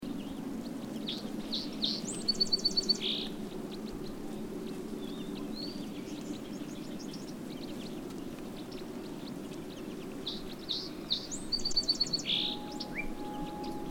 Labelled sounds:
Song Sparrow (Melospiza melodia)
- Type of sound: song
- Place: Rocky Point Bird Observatory, Metchosin, Vancouver Island, BC, Canada
- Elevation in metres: 5
- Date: 2012-09-20 09:53